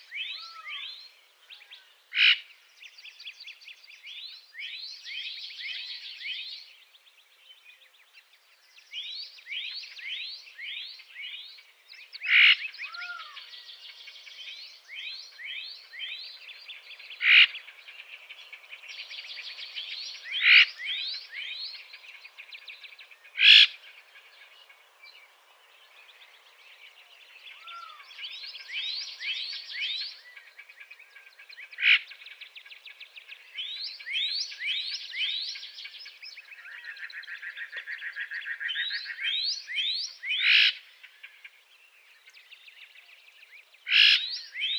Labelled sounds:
Phainopepla (Phainopepla nitens)
- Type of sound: call